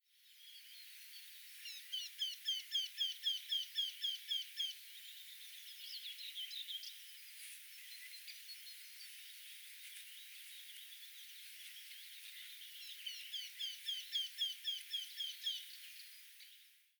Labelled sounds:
Eurasian Wryneck (Jynx torquilla)
- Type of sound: song
- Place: Hilversum, Hilversum, Noord-Holland, Netherlands
- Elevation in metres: 20
- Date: 2020-05-13 09:00